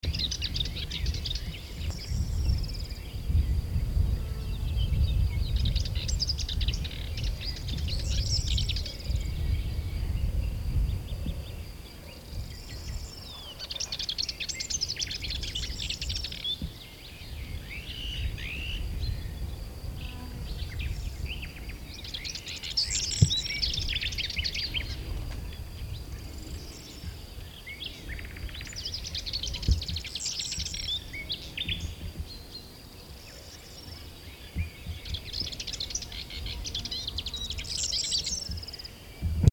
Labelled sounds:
Eastern Subalpine Warbler (Curruca cantillans)
- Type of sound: song
- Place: Sierra de Béjar (near Valdehijaderos), Salamanca, Castile and León, Spain
- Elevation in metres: 750
- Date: 2022-04-24 11:00